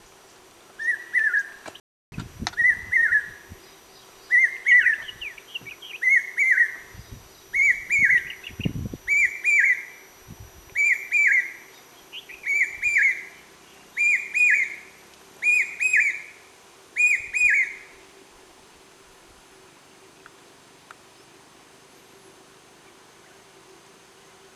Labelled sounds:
Common Hawk-Cuckoo (Hierococcyx varius)
- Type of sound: song
- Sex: male
- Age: adult
- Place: Factory-Saswad, Pune, Maharashtra, India
- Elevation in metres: 0
- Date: 2019-08-18 16:30